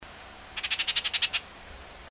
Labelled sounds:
Baltimore Oriole (Icterus galbula)
- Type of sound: call
- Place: La Ensenada, Costa Rica
- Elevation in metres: 10
- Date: 2014-01-15 09:00